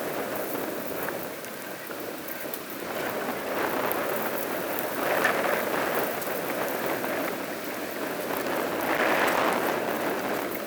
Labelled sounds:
Little Owl (Athene noctua)